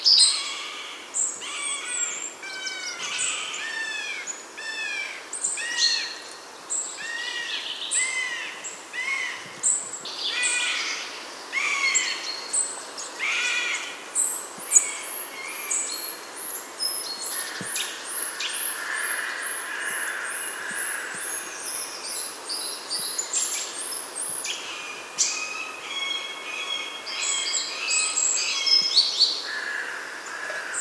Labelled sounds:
Middle Spotted Woodpecker (Dendrocoptes medius)
- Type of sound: song
- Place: Raizeux, Yvelines, Île-de-France, France
- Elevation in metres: 150
- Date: 2020-02-18 08:30